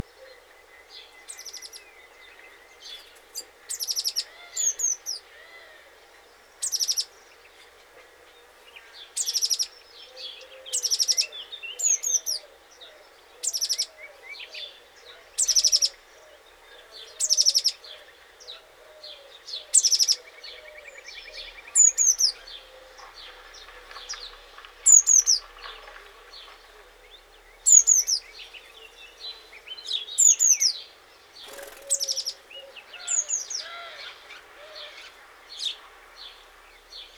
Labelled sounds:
Eurasian Blue Tit (Cyanistes caeruleus)
- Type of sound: call
- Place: Hotel El Horcajo (near Montecorto), Málaga, Andalusia, Spain
- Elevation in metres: 440
- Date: 2023-04-18 17:00